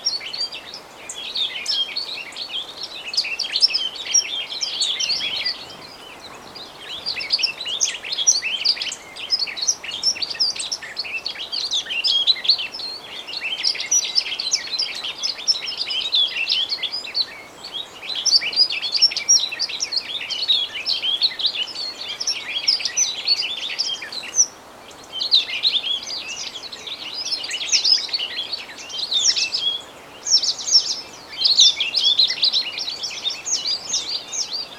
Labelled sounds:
Rustic Bunting (Emberiza rustica)
- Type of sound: song